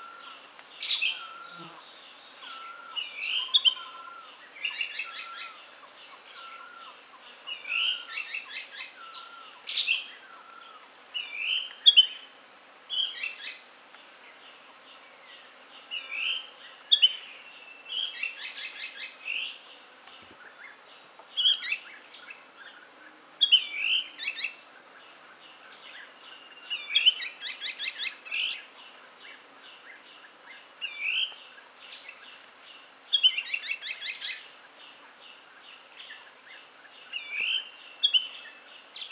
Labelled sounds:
Striated Bulbul (Alcurus striatus)